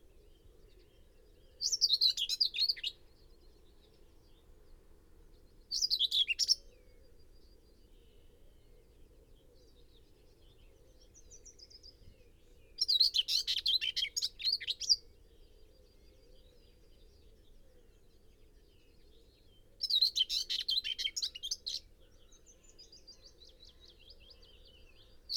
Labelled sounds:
Common Whitethroat (Curruca communis)
- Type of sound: song